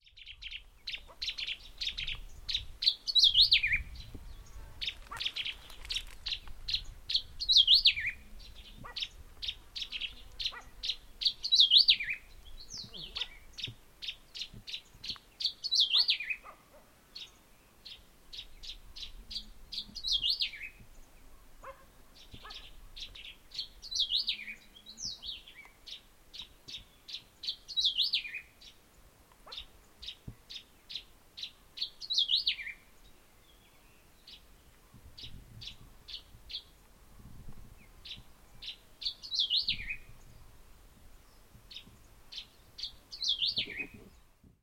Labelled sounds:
Russet-capped Tesia (Tesia everetti)
- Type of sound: call, song
- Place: Kelimutu, Kabupaten Ende, Nusa Tenggara Timur, Indonesia
- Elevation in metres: 1000
- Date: 2017-07-19 12:30
- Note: Bird seen; calling and singing from rank, scrubby field on edge of good forest on farm paths descending between Kelimutu and Moni. Location approximate